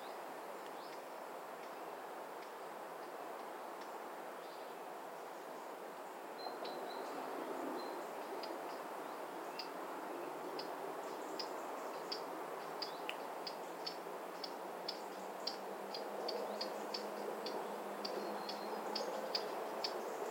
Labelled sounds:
Eurasian Blackcap (Sylvia atricapilla)